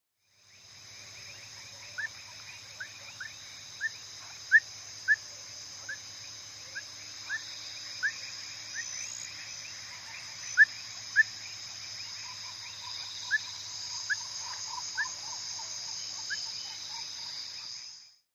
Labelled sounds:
Least Nighthawk (Chordeiles pusillus)
- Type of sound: call
- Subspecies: esmeraldae
- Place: Sabanitas, Inirida, Guainia, Colombia
- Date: 2021-11-22 18:30